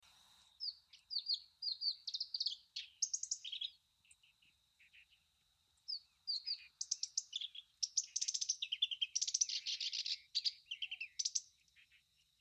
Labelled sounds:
Black-browed Reed Warbler (Acrocephalus bistrigiceps)
- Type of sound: song
- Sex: male
- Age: adult
- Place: Nan Hui Cape, China
- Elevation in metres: 0
- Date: 2021-05-05 06:25